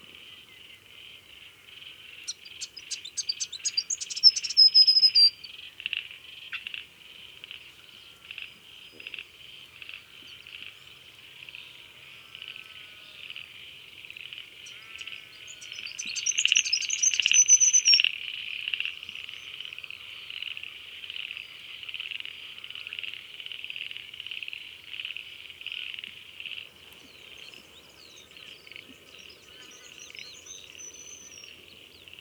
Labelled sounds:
Grey Fantail (Rhipidura albiscapa)
- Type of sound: song